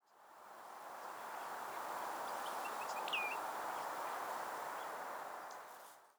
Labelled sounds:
Fire-eyed Diucon (Pyrope pyrope)
- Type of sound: song
- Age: adult
- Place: Tranque La Cadellada, Batuco, Región Metropolitana, Chile
- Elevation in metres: 480
- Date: 2023-06-12 08:00
- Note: ZO040001 - Diucon - Cancion.wav